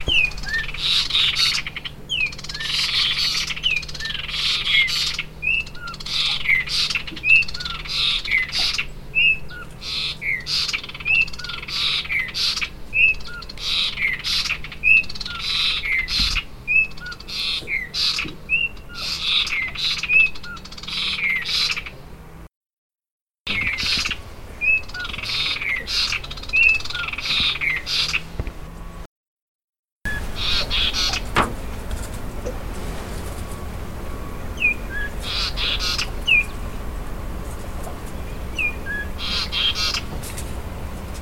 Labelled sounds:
Apolinar's Wren (Cistothorus apolinari)
- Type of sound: song
- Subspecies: apolinari
- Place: Vereda Llano de Alarcón, Cuítiva, Lago de Tota (5.590, -72.919) - Cuitiva, Boyacá, Colombia
- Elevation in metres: 3015
- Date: 2020-03-14 10:30